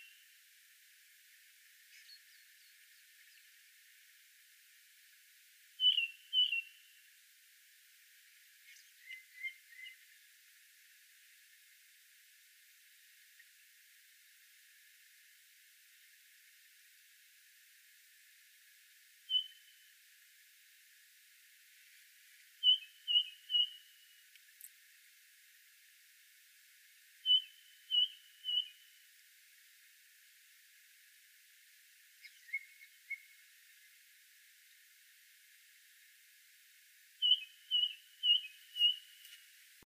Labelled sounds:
Ring Ouzel (Turdus torquatus)
- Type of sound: song